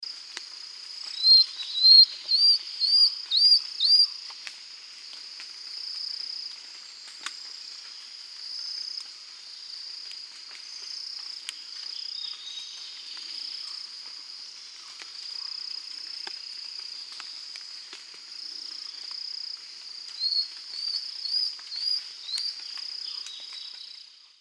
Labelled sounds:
Plain-throated Antwren (Isleria hauxwelli)
- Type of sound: song
- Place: Cristalino Jungle Lodge, MT, Brazil
- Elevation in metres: 230
- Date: 2000-09-13 07:17